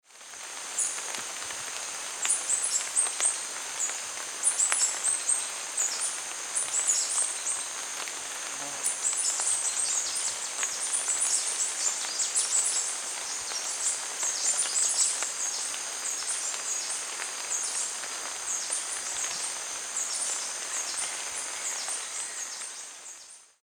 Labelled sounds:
Bicolored Conebill (Conirostrum bicolor)
- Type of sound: song
- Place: Pointe Béhague, crique Vieille, French Guiana
- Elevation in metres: 1
- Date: 2010-04-12